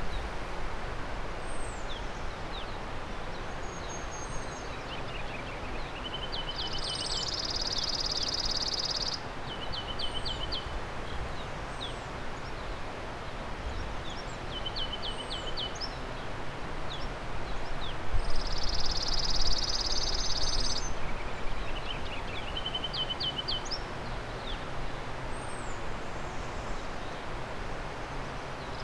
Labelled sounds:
Ruby-crowned Kinglet (Corthylio calendula)
- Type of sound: song